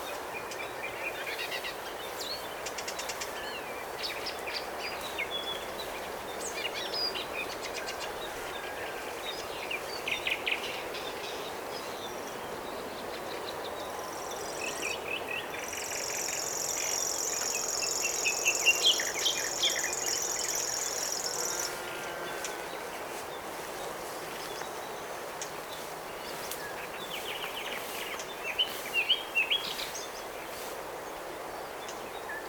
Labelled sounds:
Common Grasshopper Warbler (Locustella naevia)
- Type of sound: song